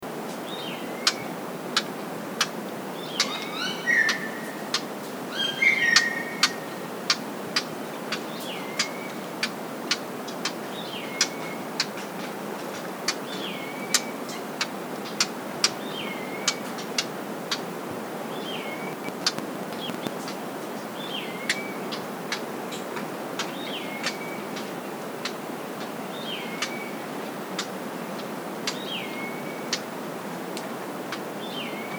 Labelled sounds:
Large Scrubwren (Sericornis nouhuysi)
- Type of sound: call
- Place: Papua Barat, nr top of Baliem Valley, Lake Habbema trek, Indonesia
- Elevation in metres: 3300
- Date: 2013-07-22 14:35